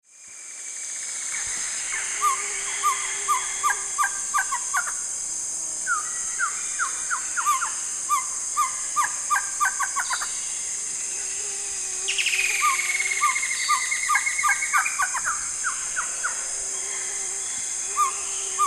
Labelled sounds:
Blackish-grey Antshrike (Thamnophilus nigrocinereus)
- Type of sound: song
- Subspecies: kulczynskii
- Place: Pointe Béhague, crique Vieille, French Guiana
- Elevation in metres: 1
- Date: 2010-04-12